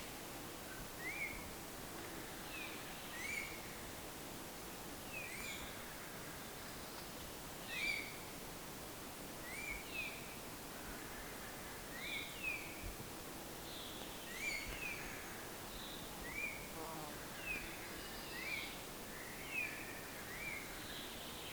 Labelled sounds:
Azores Bullfinch (Pyrrhula murina)
- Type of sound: call